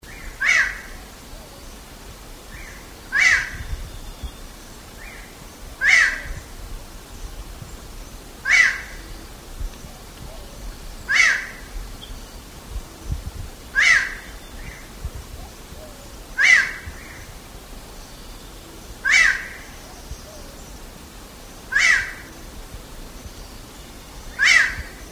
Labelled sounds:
Hooded Tinamou (Nothocercus nigrocapillus)
- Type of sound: song
- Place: Tunquini Biological Station, Cotapata NP, La Paz, Bolivia
- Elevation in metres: 1500
- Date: 1999-09-23 9:16
- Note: Two birds audible (one distant). After playback the recordist saw two birds together on the trail while the distant bird was singing as well. At ca. 1950 m. Scores for song